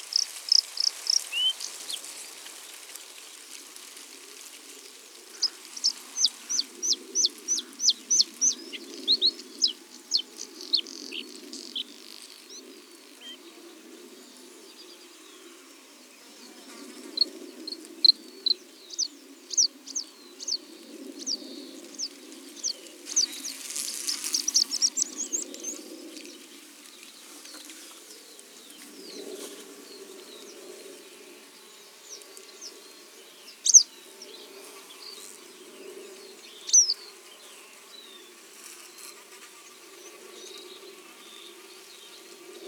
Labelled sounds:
Bluethroat (Luscinia svecica)
- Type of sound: song